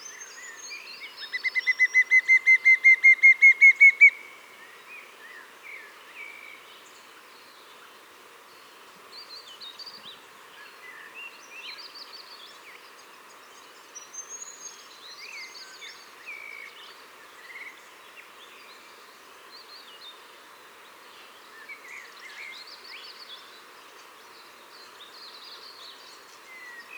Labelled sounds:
Pallid Cuckoo (Cacomantis pallidus)
- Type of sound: song